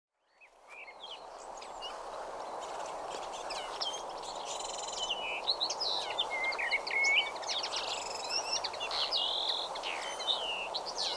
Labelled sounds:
Common Linnet (Linaria cannabina)
- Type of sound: song
- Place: München (near Haar), Oberbayern, Bayern, Germany
- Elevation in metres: 550
- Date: 2021-05-29 12:30
- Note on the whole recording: there were a few linnets near a gravel pit and sitting in a small tree